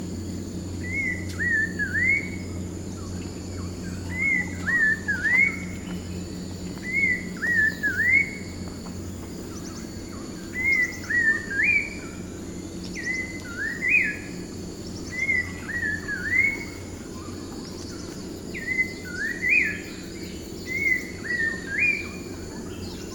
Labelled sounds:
Abbott's Babbler (Malacocincla abbotti)
- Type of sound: song
- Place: Pulau Ubin, Singapore
- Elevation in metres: 0
- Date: 2021-03-14 08:00